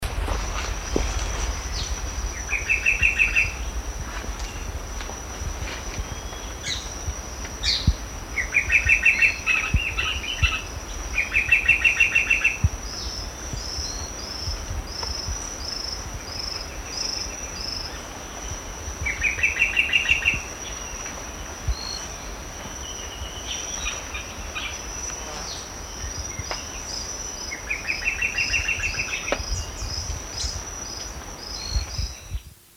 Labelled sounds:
Dusky Antbird (Cercomacroides tyrannina)
- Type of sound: song
- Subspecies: tyrannina
- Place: Esmeraldas: Canandé, Ecuador
- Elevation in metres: 350
- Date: 2005-10-18 06:00
- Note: Pair. Humid forest